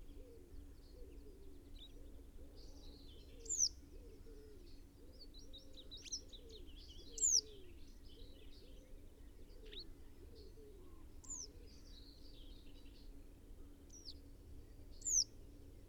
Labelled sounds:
Western Yellow Wagtail (Motacilla flava)